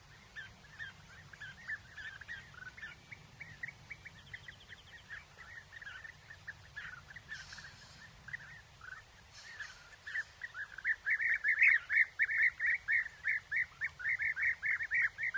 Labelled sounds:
European Bee-eater (Merops apiaster)